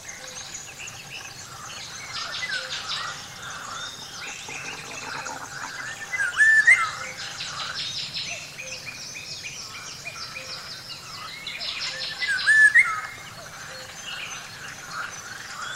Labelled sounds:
Eurasian Golden Oriole (Oriolus oriolus)
- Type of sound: song